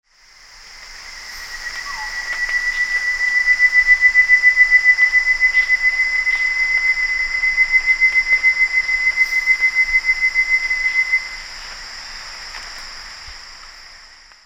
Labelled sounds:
Shining Flycatcher (Myiagra alecto)
- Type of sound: song
- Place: Sidangoli, Halmahera, Indonesia
- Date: 2007-10-07